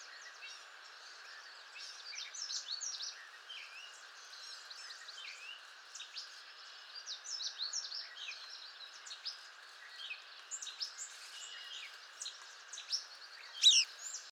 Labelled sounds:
Blue-grey Gnatcatcher (Polioptila caerulea)